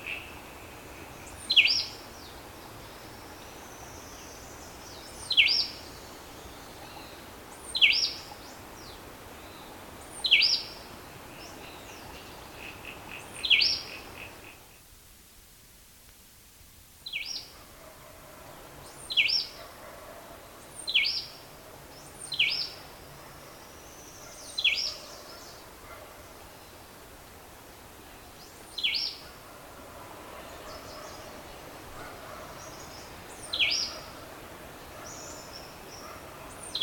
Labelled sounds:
Grey-breasted Wood Wren (Henicorhina leucophrys)